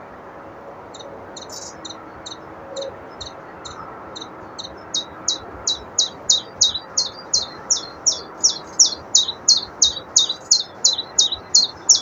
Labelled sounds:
Common Chiffchaff (Phylloscopus collybita)
- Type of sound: song